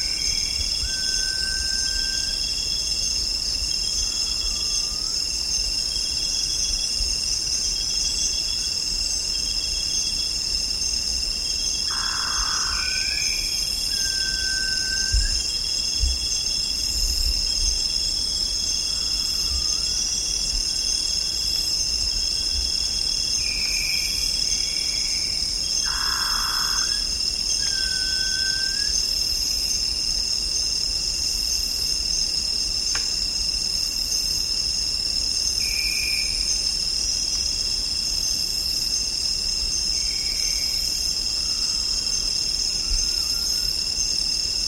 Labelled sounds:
Sunda Frogmouth (Batrachostomus cornutus)
- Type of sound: song